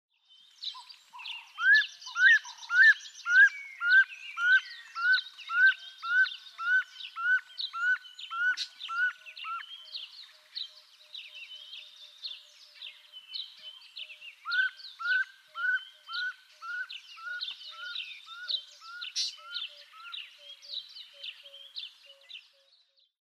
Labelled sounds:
Common Scimitarbill (Rhinopomastus cyanomelas)
- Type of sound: song
- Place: Mkhuze Game Reserve, Kwazulu-Natal, South Africa
- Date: 2014-11-03 10:00